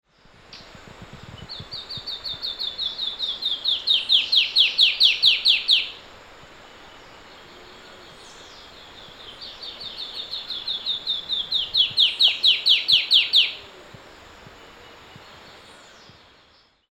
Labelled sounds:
Buff-rumped Warbler (Myiothlypis fulvicauda)
- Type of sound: song, alternative song
- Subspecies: veraguensis
- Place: Bocana de Puriscal, San José, Costa Rica
- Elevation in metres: 650
- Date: 2022-09-16 08:00